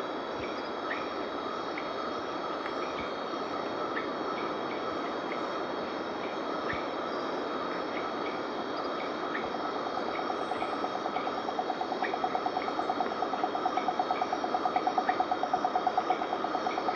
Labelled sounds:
Black-capped Screech Owl (Megascops atricapilla)